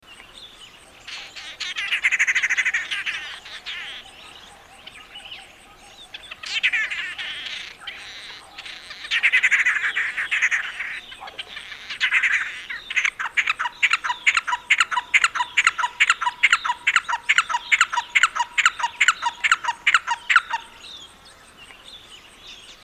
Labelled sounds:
Black-billed Barbet (Lybius guifsobalito)
- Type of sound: call, song
- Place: Gambela, trail from the Metu road to the Baro River, Ethiopia
- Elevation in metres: 460
- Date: 2014-12-14 15:30
- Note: natural vocalization; calls and song from a pair of birds moving high through tall secondary forest